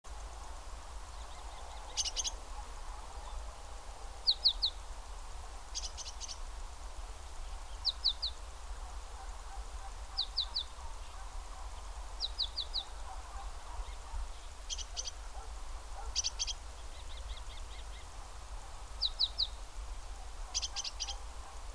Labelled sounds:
Great Tit (Parus major)
- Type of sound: call
- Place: espartinas, sevilla, andalucía, Spain
- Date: 2017-01-20